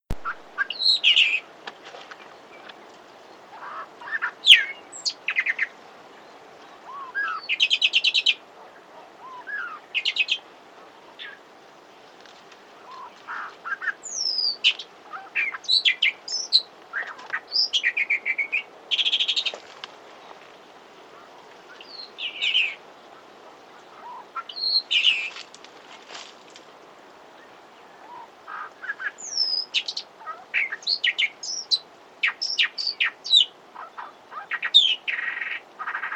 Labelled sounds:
Long-tailed Mockingbird (Mimus longicaudatus)
- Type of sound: song
- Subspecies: platensis
- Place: Manabi, Ecuador
- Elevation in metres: 50
- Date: 2012-09-23 12:45
- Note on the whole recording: The bird is only 2 m away about 1 m from the ground inside a small tree. More were singing around. The picture is of a nearby individual